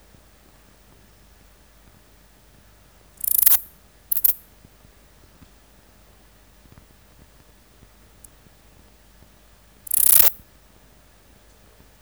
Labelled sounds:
Asturian Saddle Bush-cricket (Lluciapomaresius asturiensis)
- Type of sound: calling song
- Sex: male
- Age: adult
- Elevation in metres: 1450
- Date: 1993-09-13
- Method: studio recording
- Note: Filename: uras9305_125.wav; light: position-detection lamp; tape no.: R93-3; freisitzend; Mikroentfernung 5 cm; im Hintergrund Antwort eines anderen U. asturiensis Maennnchens (CH3119)